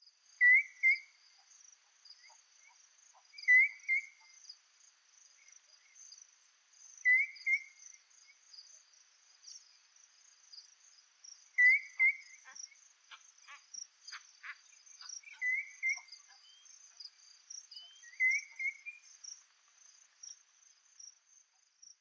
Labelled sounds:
Savile's Bustard (Lophotis savilei)
- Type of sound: song
- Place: Guembeul area, Saint-Louis, Senegal
- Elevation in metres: 0
- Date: 2016-09-11 17:45
- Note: Male calling from within acacia woodland. At least one bird responding in the distance. Possibly same bird as XC334593 which was recorded about an hour earlier in same area